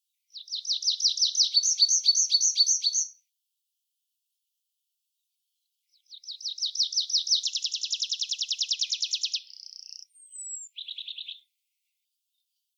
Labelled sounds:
Tree Pipit (Anthus trivialis)
- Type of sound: song